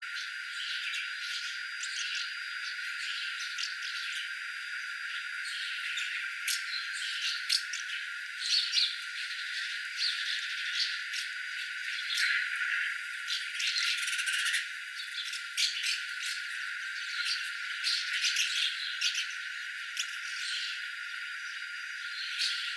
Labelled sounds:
Common House Martin (Delichon urbicum)
- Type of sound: call, flight call
- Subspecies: meridionale
- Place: Chinaz, Chinaz District, Tashkent Province, Uzbekistan
- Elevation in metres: 260
- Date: 2014-05-12 11:30